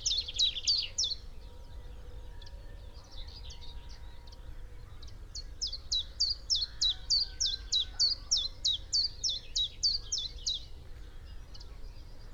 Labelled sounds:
Common Chiffchaff (Phylloscopus collybita)